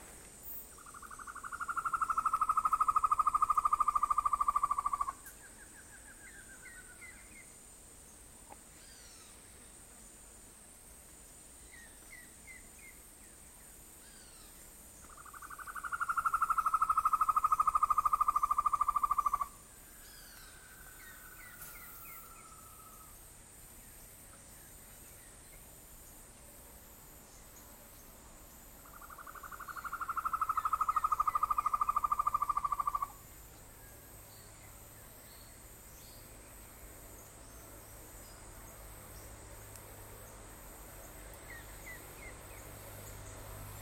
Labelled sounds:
Masked Antpitta (Hylopezus auricularis)
- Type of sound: song
- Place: Puerto Hamburgo, Riberalta, Beni, Bolivia
- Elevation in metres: 155
- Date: 2011-09-16 16:15
- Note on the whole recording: Individual #5. Natural song. Distance to mic. 4m, seen perched 0.5m above ground